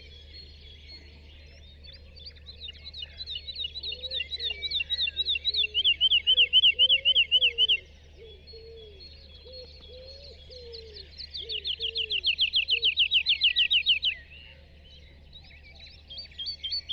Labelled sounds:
Woodlark (Lullula arborea)
- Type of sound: song